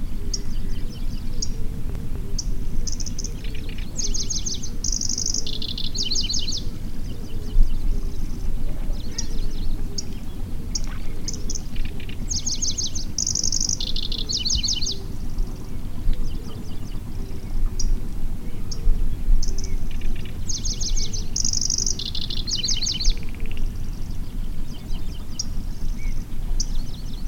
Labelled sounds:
Pallas's Grasshopper Warbler (Helopsaltes certhiola)
- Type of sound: song